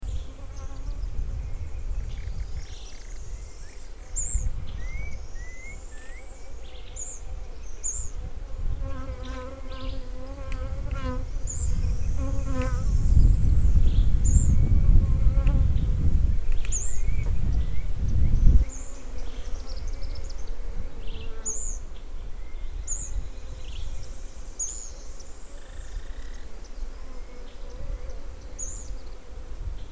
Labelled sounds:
Variegated Flycatcher (Empidonomus varius)
- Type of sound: song
- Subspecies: varius
- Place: Forestal Belga (Cruce Caballero), San Pedro, Misiones, Argentina
- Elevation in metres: 420
- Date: 2019-10-15 10:00